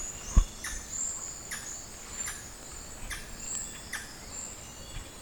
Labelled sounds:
Rough-crested Malkoha (Dasylophus superciliosus)
- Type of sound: call
- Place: Subic Bay Freeport Zone, Bataan, Central Luzon, Philippines
- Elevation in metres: 160
- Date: 2018-03-17 16:30
- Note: There were two birds. Our guide, upon hearing them, used a recording of their call in an attempt to bring them out of the deep foliage. One bird flew across the trail and was gone; I did not see it, but the guide did. The other bird continued to call; this recording is that 2nd bird (this one was never seen). The next day we finally had good looks at several of these birds near the same area, but they were silent